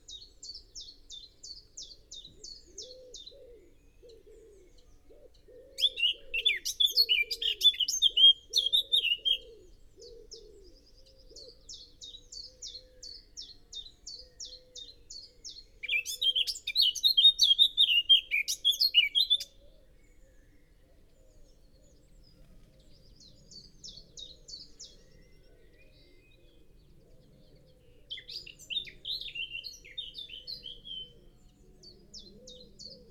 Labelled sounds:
Eurasian Blackcap (Sylvia atricapilla)
- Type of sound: song